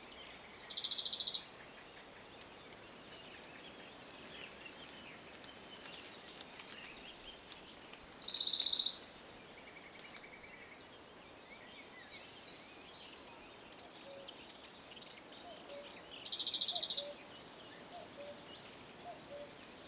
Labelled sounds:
Western Bonelli's Warbler (Phylloscopus bonelli)
- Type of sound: song